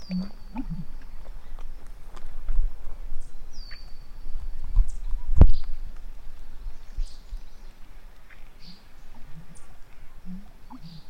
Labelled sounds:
American Bittern (Botaurus lentiginosus)
- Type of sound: song
- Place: Ouray National Wildlife Refuge, Utah, United States
- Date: 2008-07-10 18:58
- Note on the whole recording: You should visit this place!